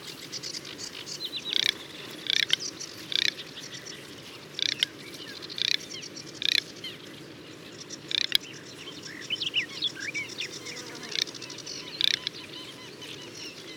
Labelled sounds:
Garganey (Spatula querquedula)
- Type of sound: call
- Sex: male
- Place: Zvejsola, Nagļu pagasts, Latvia
- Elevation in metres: 90
- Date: 2007-05-29 13:12